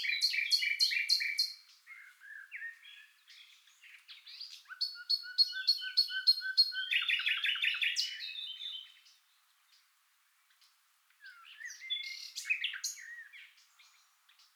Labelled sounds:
Common Nightingale (Luscinia megarhynchos)
- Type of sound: song